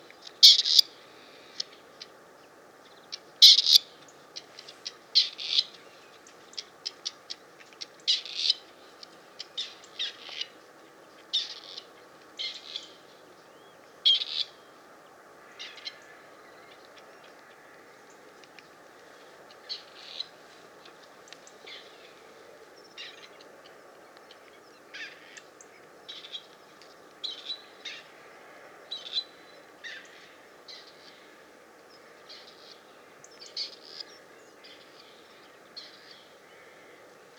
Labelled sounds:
Grey Partridge (Perdix perdix)
- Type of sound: alarm call, call
- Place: Davron, Yvelines, Île-de-France, France
- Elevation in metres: 110
- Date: 2020-09-21 07:30